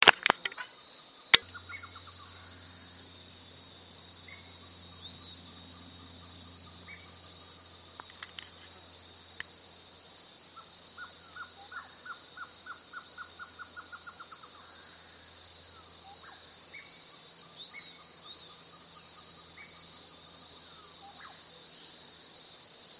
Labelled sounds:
Great Antshrike (Taraba major)
- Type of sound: song
- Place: Vegachí, Antioquia, Colombia
- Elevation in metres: 900
- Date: 2016-03-09 08:00